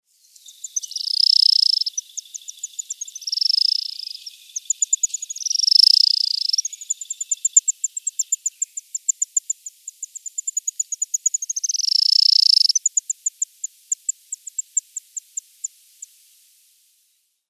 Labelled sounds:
Cream-winged Cinclodes (Cinclodes albiventris)
- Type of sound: song
- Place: PN Lauca-Las Cuevas, XV Region, Chile
- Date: 2004-11-15